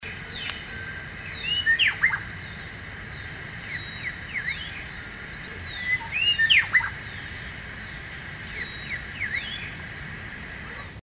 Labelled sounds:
Masked Saltator (Saltator cinctus)
- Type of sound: song
- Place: Departamento Tolima, Municipio Ibagué, Corregimiento de Juntas, Reserva Forestal El Palmar., Colombia
- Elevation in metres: 2100
- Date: 2012-08-16 07:11